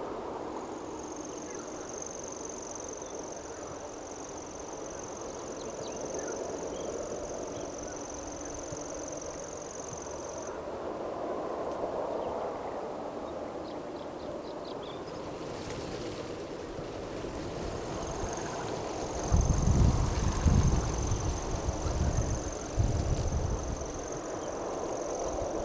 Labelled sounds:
Common Grasshopper Warbler (Locustella naevia)
- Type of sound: song